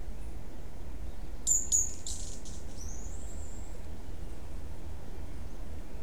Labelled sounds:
Green-backed Firecrown (Sephanoides sephaniodes)
- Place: Estancilla, Valdivia, Chile
- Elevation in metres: 10
- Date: 2024-01-22 12:00